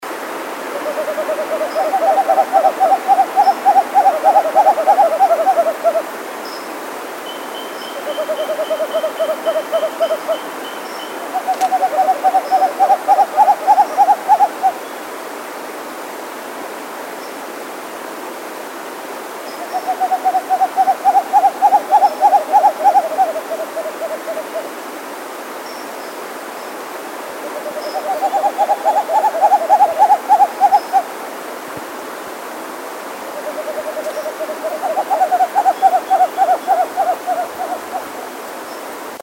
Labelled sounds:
White-throated Screech Owl (Megascops albogularis)
- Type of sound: duet, song
- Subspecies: albogularis
- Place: Reserva Tapichalaca, Valladolid, Zamora-Chinchipe, Ecuador
- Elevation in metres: 2450
- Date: 2001-09-23 19:00